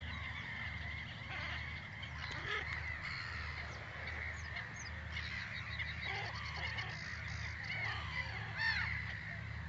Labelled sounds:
Common Pochard (Aythya ferina)
- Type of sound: flight call
- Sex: male
- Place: Alatyr, Russian Federation
- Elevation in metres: 80
- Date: 2013-06-08 03:00